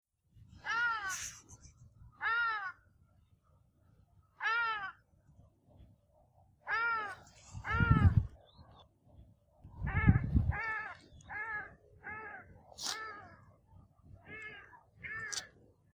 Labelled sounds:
Ruddy Shelduck (Tadorna ferruginea)
- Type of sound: flight call
- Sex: female
- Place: Orzivecchi, Provincia di Brescia, Lombardia, Italy
- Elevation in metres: 90